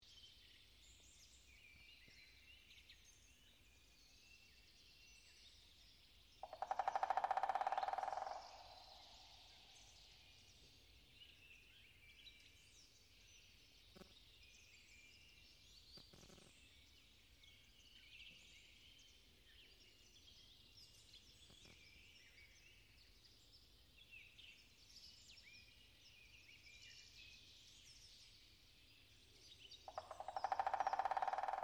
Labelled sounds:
White-backed Woodpecker (Dendrocopos leucotos)
- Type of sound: drumming
- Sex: male
- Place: Gmina Płaska (near Osienniki), augustowski, podlaskie, Poland
- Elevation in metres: 130
- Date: 2017-04-01 08:00